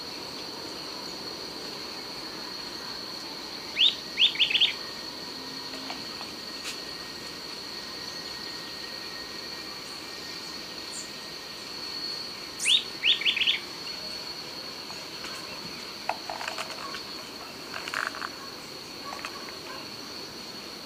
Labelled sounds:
Sooty-headed Tyrannulet (Phyllomyias griseiceps)
- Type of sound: song